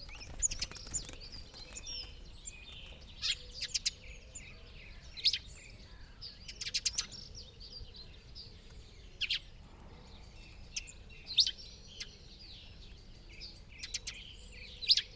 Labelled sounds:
Eurasian Tree Sparrow (Passer montanus)
- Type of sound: call